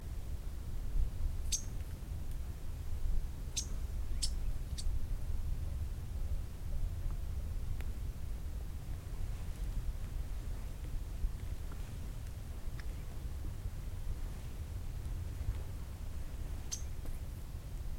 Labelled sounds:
Cetti's Warbler (Cettia cetti)
- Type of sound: call
- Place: Saintes-Maries-de-la-Mer, Bouches-du-Rhone, Provence-Alpes-Côte d'Azur, France
- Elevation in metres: 0
- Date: 2013-12-30 12:00